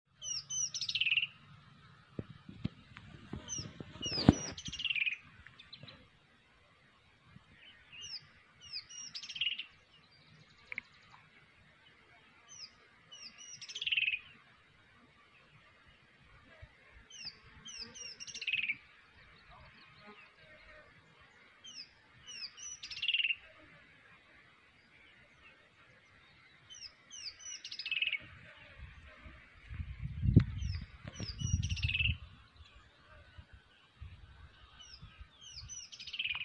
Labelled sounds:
Rattling Cisticola (Cisticola chiniana)
- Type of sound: song
- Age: adult
- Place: Mandegee farm, oloitoktok, Kenya
- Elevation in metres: 1500
- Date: 2020-12-06 11:10